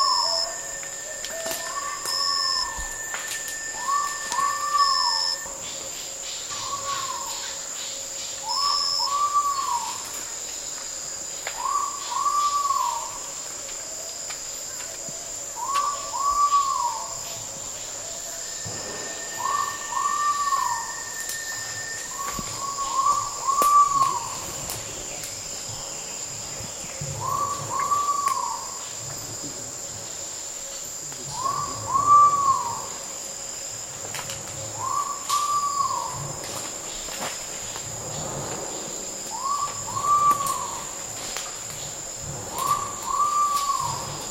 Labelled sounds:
Ivory-breasted Pitta (Pitta maxima)
- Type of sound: song